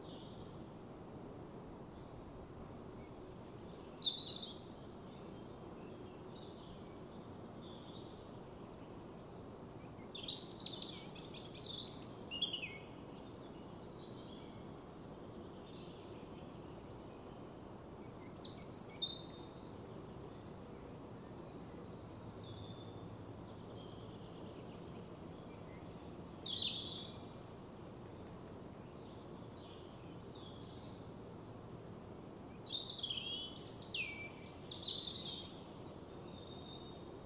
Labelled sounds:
European Robin (Erithacus rubecula)
- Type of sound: song